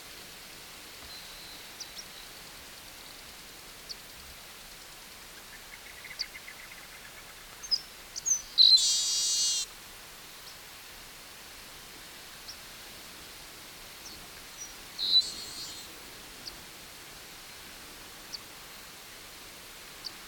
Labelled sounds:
White-browed Blackbird (Leistes superciliaris)